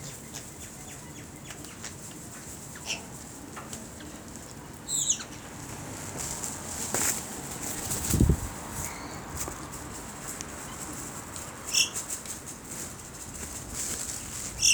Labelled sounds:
Australian White Ibis (Threskiornis molucca)
- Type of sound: call